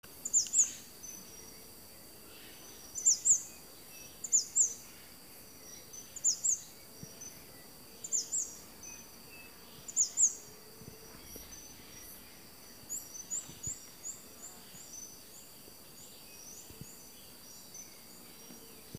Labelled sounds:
Chestnut-vented Conebill (Conirostrum speciosum)
- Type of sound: call
- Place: Três Rios, Rio de Janeiro, Brazil
- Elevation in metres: 320
- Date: 2011-01-08 07:40